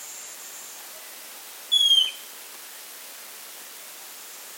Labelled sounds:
Yellow-browed Woodpecker (Piculus aurulentus)
- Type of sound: call
- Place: Estrada da Graciosa, Paraná state, Brazil
- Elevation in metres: 850
- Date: 2021-01-04 16:30